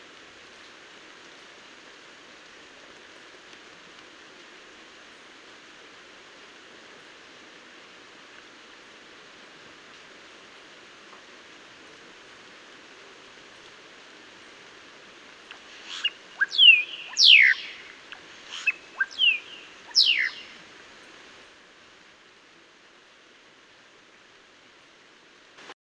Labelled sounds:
Melodious Blackbird (Dives dives)
- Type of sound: song